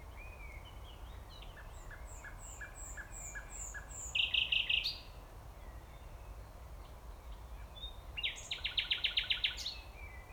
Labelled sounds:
Common Nightingale (Luscinia megarhynchos)
- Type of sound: song